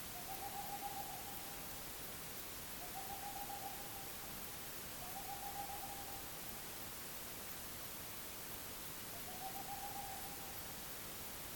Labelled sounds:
Boreal Owl (Aegolius funereus)